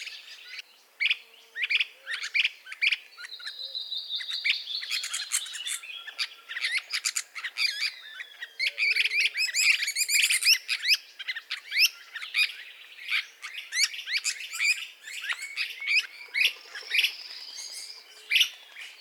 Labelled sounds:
Nutting's Flycatcher (Myiarchus nuttingi)
- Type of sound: call